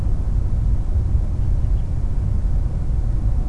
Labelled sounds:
Fieldfare (Turdus pilaris)
- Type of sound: nocturnal flight call
- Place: Cimetière du Père Lachaise, France
- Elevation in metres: 90
- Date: 2023-10-09 03:15